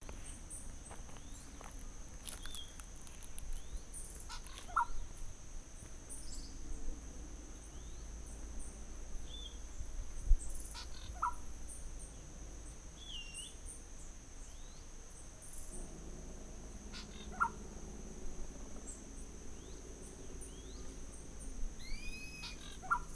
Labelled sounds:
Black-bellied Wren (Pheugopedius fasciatoventris)
- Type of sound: song
- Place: San Francisco Nature Reserve, Torti, Panama
- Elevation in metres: 320
- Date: 2017-02-20 17:05
- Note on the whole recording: Wren was foraging along the trail about 4 to 6 m from me. A Long-tailed Tyrant was singing (e.g., 0:14, 0:20) and foraging above me, with wing whirrs at 0:18, 1:09, 1:13 (for several seconds), and 2:48